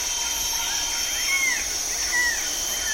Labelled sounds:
Raffles's Malkoha (Rhinortha chlorophaea)
- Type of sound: song
- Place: Taman Negara, Sungai Relau, Merapoh, Pahang, Malaysia
- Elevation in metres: 180
- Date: 2014-06-27 08:30